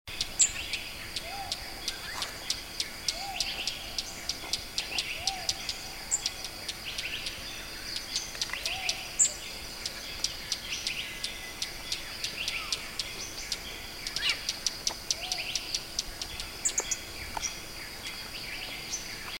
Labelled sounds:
Pygmy Flowerpecker (Dicaeum pygmaeum)
- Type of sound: call
- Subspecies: palawanorum
- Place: Palawan, forest near Sabang, Philippines
- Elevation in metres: 30
- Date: 2010-04-22